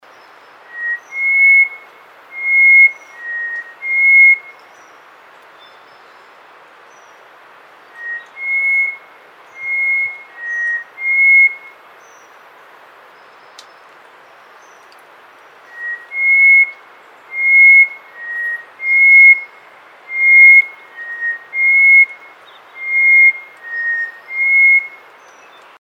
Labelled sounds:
Chestnut-breasted Wren (Cyphorhinus thoracicus)
- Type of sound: song
- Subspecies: dichrous
- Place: Otun Quimbaya (El Cedral), Colombia
- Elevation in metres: 2100
- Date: 2014-03-16